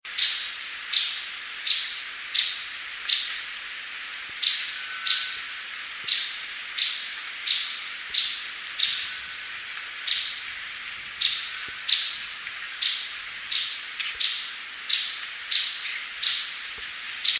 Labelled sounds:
Flutist Wren (Microcerculus ustulatus)
- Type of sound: call
- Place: La Escalera, Bolívar, Venezuela
- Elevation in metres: 1400
- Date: 2009-03-20